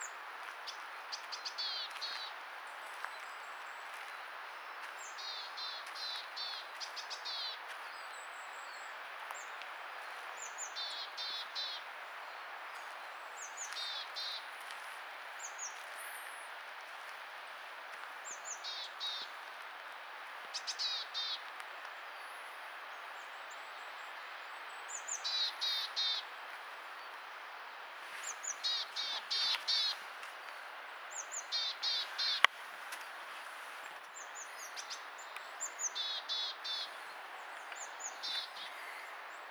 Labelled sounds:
Willow Tit (Poecile montanus)
- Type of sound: call